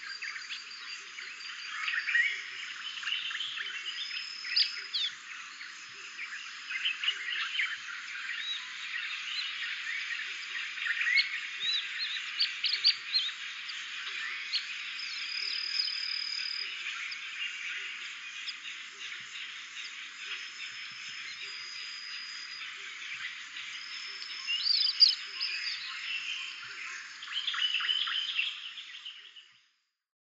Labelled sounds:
Little Bee-eater (Merops pusillus)
- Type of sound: song